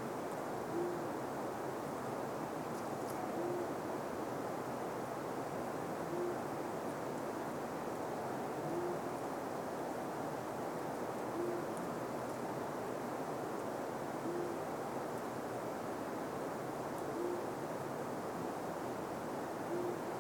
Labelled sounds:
Long-eared Owl (Asio otus)
- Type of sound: song